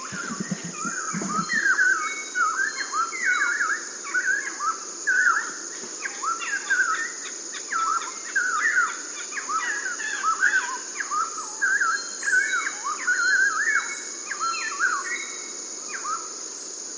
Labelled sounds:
Dusky Friarbird (Philemon fuscicapillus)
- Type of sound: song
- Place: Primary hill forest, East Morotai, Morotai Island, North Maluku, Indonesia
- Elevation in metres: 450
- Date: 2017-07-13 08:00